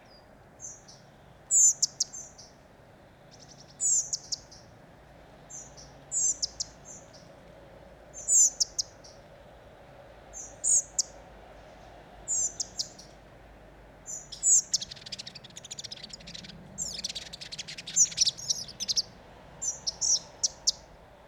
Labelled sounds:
Spotted Flycatcher (Muscicapa striata)